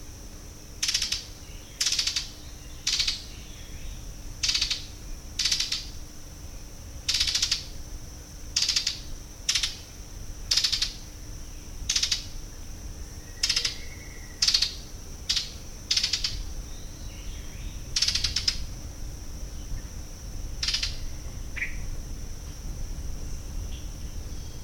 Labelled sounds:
White-breasted Wood Wren (Henicorhina leucosticta)
- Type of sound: call